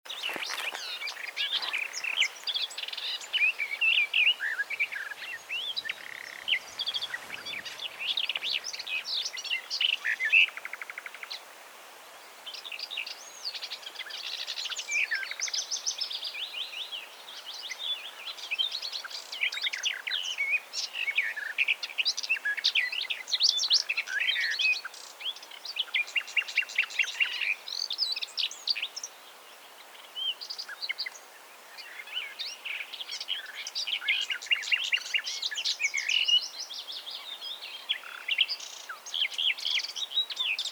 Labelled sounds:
Garden Warbler (Sylvia borin)
- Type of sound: song
- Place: Castricum, Castricum, Noord-Holland, Netherlands
- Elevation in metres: 10
- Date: 2019-05-12 19:54